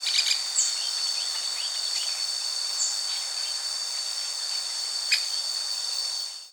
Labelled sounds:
Grey-capped Pygmy Woodpecker (Yungipicus canicapillus)
- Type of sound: call
- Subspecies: auritus
- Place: Kirirom National Park (near Traeng Trayueng), Phnom Sruoch, Kampong Speu Province, Cambodia
- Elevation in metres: 650
- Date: 2023-09-17 10:00